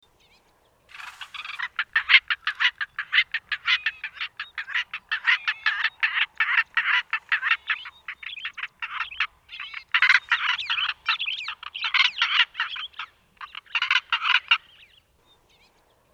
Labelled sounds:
Northern Black Korhaan (Afrotis afraoides)
- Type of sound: call
- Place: Suikerbosrand Nature Reserve, Guateng, South Africa
- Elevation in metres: 1900
- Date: 2015-09-21 08:00
- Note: calls from a single bird flushing out of tall, open grassland